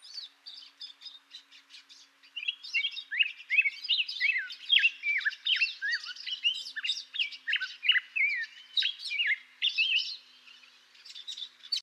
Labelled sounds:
Black-headed Grosbeak (Pheucticus melanocephalus)